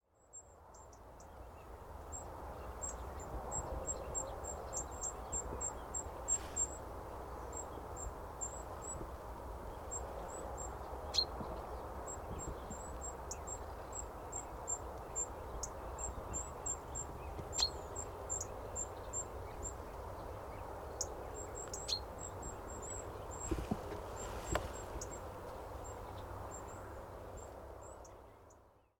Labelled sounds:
Goldcrest (Regulus regulus)
- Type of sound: call
- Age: adult
- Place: Lough Beg, United Kingdom
- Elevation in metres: 10
- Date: 2021-12-21 12:00
- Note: Two or three birds foraging in low shrubby right alongside access lane to Lough Beg Farm. Same birds as featured in XC695318 but calls more measured and less frenetic